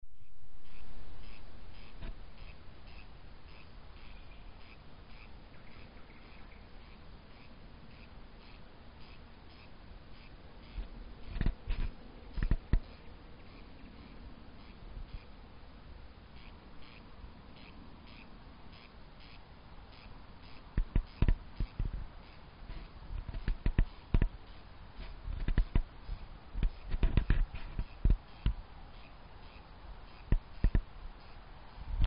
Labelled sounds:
Corn Crake (Crex crex)
- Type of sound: song
- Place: Nyköping--Stora Kungsladugården, Sweden
- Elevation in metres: 0
- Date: 2022-06-08 00:50